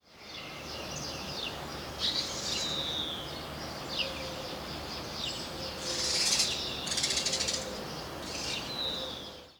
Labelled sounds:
House Sparrow (Passer domesticus)
- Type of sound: alarm call
- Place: Santa Maria, Mato Santo Espírito(near Tavira), Tavira, Faro, Portugal
- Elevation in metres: 30
- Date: 2020-04-08 07:47